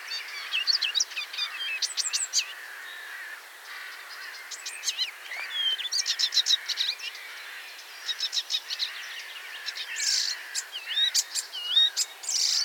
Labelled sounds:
Icterine Warbler (Hippolais icterina)
- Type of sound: song